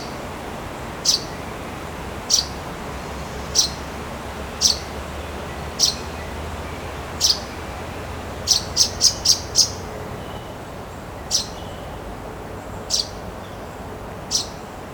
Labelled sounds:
Common Chaffinch (Fringilla coelebs)
- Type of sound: begging call